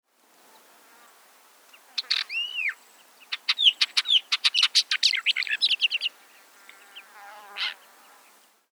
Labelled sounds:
Capped Wheatear (Oenanthe pileata)
- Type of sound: song
- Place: Chikuni, Bangweulu, Zambia
- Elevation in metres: 1200
- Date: 2020-07-22